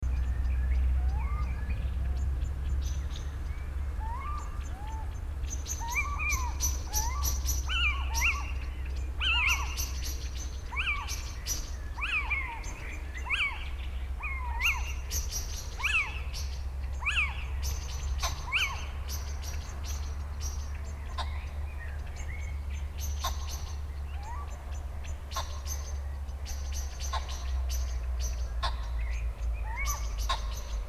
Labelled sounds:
Little Owl (Athene noctua)
- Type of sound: call
- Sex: female, male
- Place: Líně, Plzeň-North District, Plzeň Region, Czech Republic
- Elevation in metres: 320